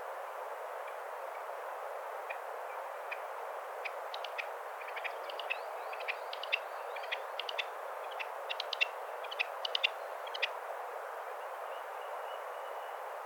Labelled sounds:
Rock Partridge (Alectoris graeca)
- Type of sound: song